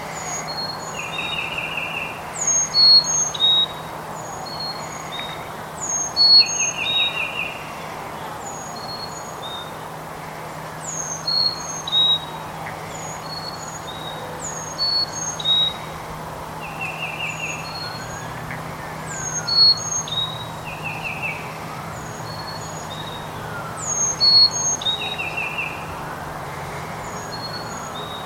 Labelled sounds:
Carolina Chickadee (Poecile carolinensis)
- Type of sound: duet, song
- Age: adult
- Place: Harrison Township (near Harrison), Hamilton County, Ohio, United States
- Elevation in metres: 240
- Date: 2023-04-12 14:33
- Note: Two birds singing back and forth at edge of mature deciduous forest